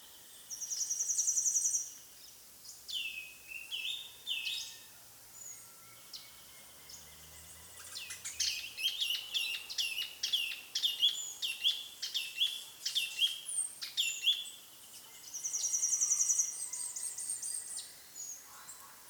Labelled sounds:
Temminck's Seedeater (Sporophila falcirostris)
- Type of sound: song
- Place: Timbó, Santa Catarina, Brazil
- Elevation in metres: 400
- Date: 2013-04-14 07:34